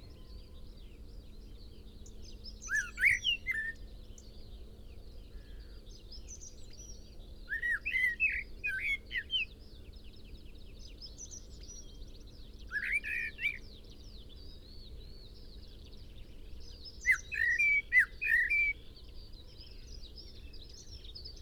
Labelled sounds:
Common Blackbird (Turdus merula)
- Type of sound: song